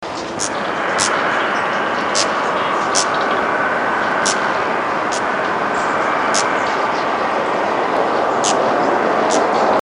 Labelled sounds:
Black-tailed Trainbearer (Lesbia victoriae)
- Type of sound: chirps
- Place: Cusco surroundings - Tayankani, Peru
- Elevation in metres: 3350
- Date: 2007-07-27 08:40